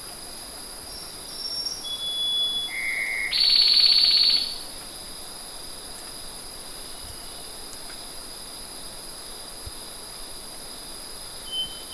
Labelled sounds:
Chestnut-breasted Wren (Cyphorhinus thoracicus)
- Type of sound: song
- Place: Canaan (Anderson and Niger chacras trail), Peru
- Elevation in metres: 2000
- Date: 2022-07-08 16:30